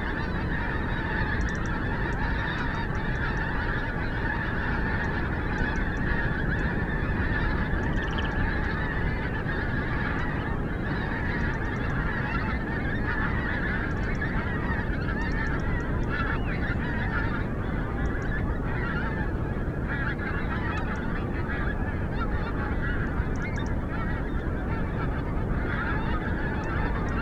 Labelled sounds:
Pink-footed Goose (Anser brachyrhynchus)